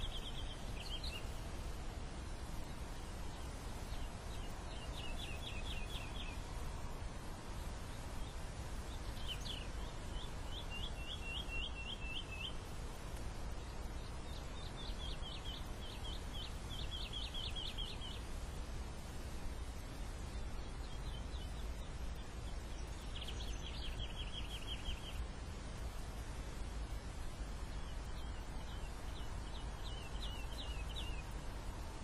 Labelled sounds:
Woodlark (Lullula arborea)
- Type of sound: song